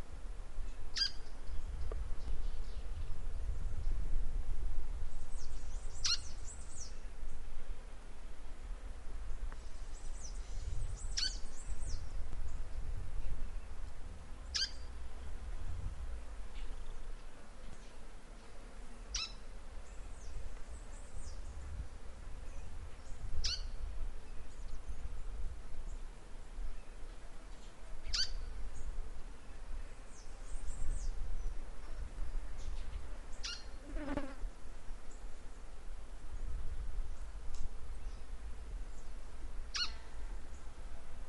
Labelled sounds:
Grey-and-white Tyrannulet (Pseudelaenia leucospodia)
- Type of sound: call